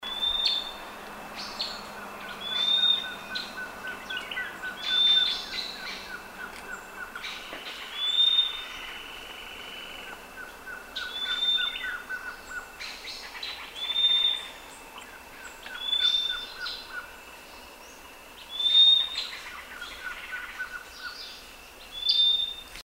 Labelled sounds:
Tawny-crowned Greenlet (Tunchiornis ochraceiceps)
- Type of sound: song
- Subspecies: ochraceiceps
- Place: Tikal National Park, entrance road, Peten, Guatemala
- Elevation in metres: 240
- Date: 2013-03-11 10:30